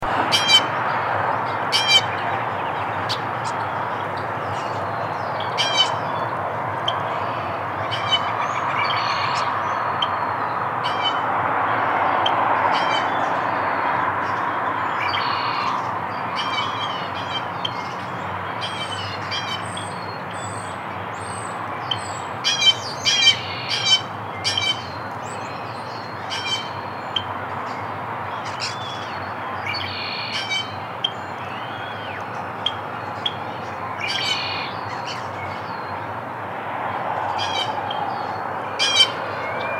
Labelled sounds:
Blue Jay (Cyanocitta cristata)
- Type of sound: call
- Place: 75th and Boulder Creek, Boulder, Boulder County, Colorado, United States
- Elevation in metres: 1600
- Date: 2013-04-05 08:10
- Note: Road noise below 80 Hz filtered. Bird moving around in cottonwoods along creek